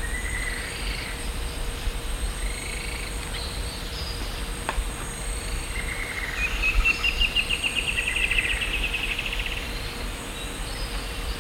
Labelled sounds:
Pygmy Antwren (Myrmotherula brachyura)
- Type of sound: song